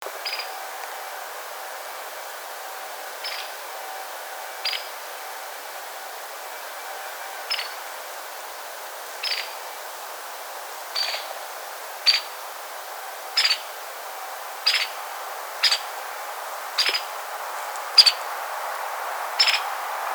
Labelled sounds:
White-headed Woodpecker (Leuconotopicus albolarvatus)
- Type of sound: call
- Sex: male
- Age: adult
- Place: Camp Polk Meadow Preserve, Sisters, Deschutes County, Oregon, United States
- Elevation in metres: 900
- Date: 2020-02-29 13:38